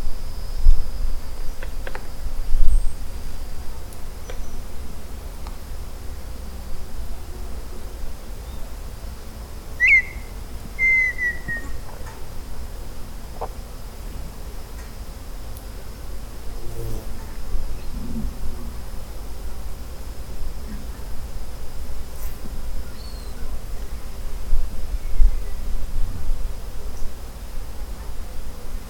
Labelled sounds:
Red-winged Tinamou (Rhynchotus rufescens)
- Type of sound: song